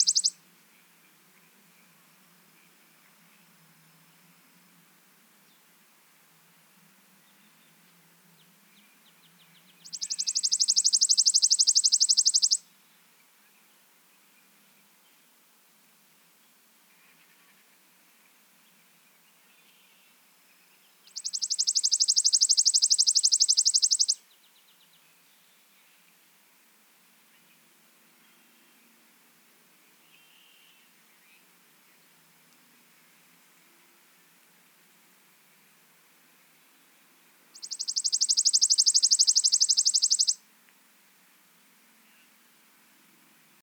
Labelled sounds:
Chipping Sparrow (Spizella passerina)
- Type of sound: song